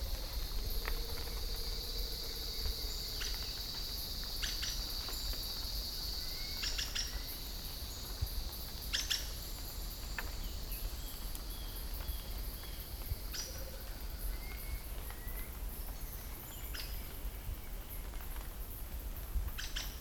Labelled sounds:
Saffron Toucanet (Pteroglossus bailloni)
- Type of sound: song